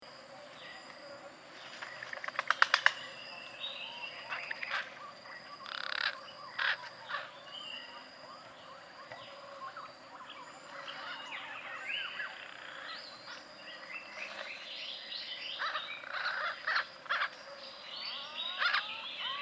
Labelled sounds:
Pink-necked Green Pigeon (Treron vernans)
- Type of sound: call, song
- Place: Kuala Selangor, Selangor, Malaysia
- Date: 2014-06-08 17:30